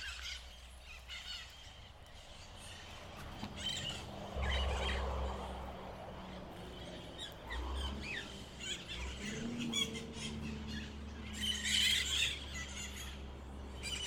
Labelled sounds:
Finsch's Parakeet (Psittacara finschi)
- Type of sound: call